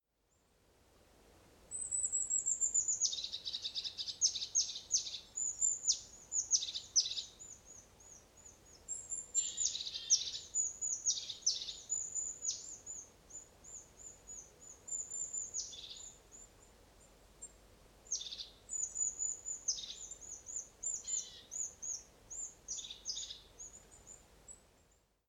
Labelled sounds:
European Crested Tit (Lophophanes cristatus)
- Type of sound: call
- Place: Stor-Bränntjärnmyran, Vindeln Municipality, Västerbottens län, Sweden
- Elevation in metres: 220
- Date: 2020-11-11 10:00